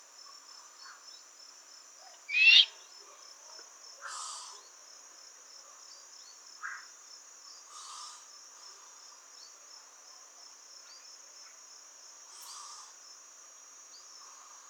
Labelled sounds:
Brown Fish Owl (Ketupa zeylonensis)
- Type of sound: begging call
- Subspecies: orientalis
- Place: Pak Sha O, Sai Kung District, New Territories, Hong Kong, China
- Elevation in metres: 70
- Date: 2021-04-22 19:00
- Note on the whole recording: At nest site. Normalised, 8dB NR, 24dB HP 700Hz